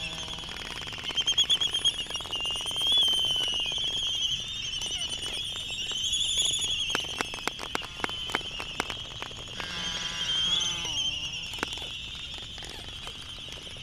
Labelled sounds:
Laysan Albatross (Phoebastria immutabilis)